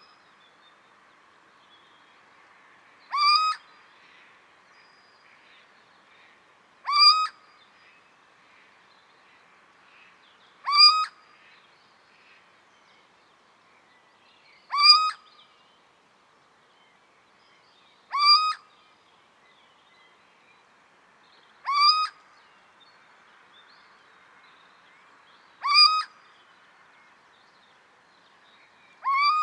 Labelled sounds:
Little Owl (Athene noctua)